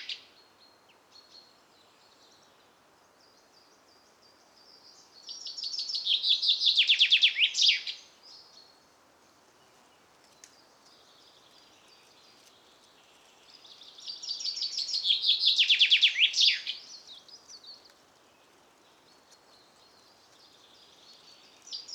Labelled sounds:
Common Chaffinch (Fringilla coelebs)